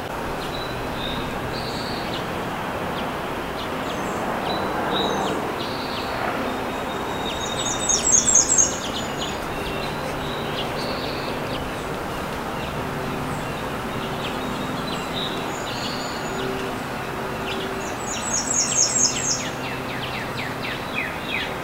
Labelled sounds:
Cape May Warbler (Setophaga tigrina)
- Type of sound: song